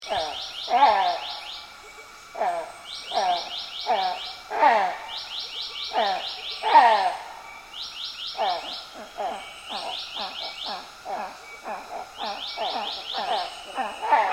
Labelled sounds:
Rufous Hornbill (Buceros hydrocorax)
- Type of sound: call
- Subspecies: mindanensis
- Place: Mindanao; Zamboanga, Pasonanca Watershed Reserve, Cabonegro, Philippines
- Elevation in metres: 650
- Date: 2009-12-09
- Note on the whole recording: Previously published on AVoCet as AV10883. Certainty: 100%. ID determined by: not specifically indicated; recordist normally sees birds recorded and indicates if any question. GPS: estimate from Google Earth